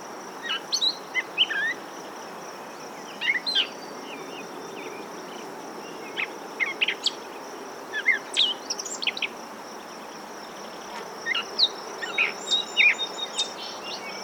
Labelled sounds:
Grey Catbird (Dumetella carolinensis)